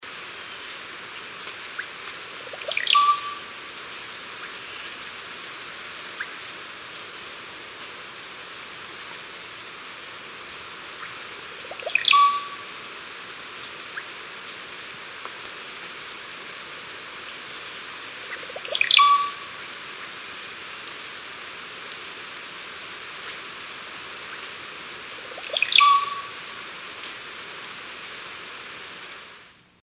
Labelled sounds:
Russet-backed Oropendola (Psarocolius angustifrons)
- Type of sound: song
- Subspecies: angustifrons
- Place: Napo: Cascada San Rafael ('Coca Falls'), Ecuador
- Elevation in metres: 1350
- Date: 1993-10-10